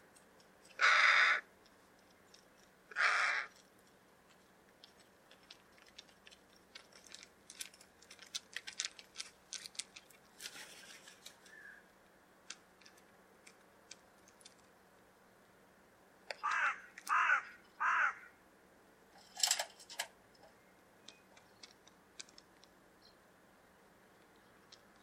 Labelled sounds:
Hooded Crow (Corvus cornix)